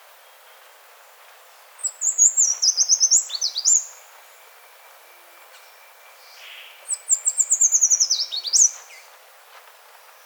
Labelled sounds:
Choco Vireo (Vireo masteri)
- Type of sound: song